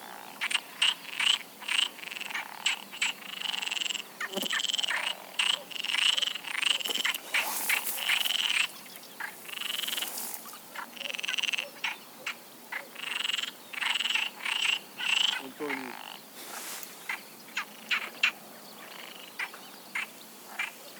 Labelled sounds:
Iberian Green Frog (Pelophylax perezi)
- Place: Casa Branca, Sousel, Portalegre, Portugal
- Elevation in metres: 200
- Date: 2024-04-12 08:30